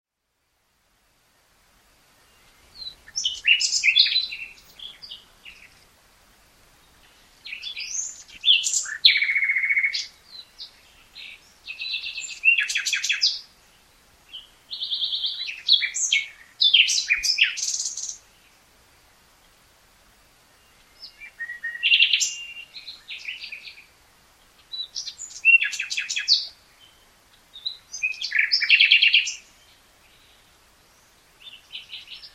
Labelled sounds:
Common Nightingale (Luscinia megarhynchos)
- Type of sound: song
- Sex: male
- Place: Lippitte, Strelcha, Pazardzhik Province, Bulgaria
- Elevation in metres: 480
- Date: 2015-06-01 19:19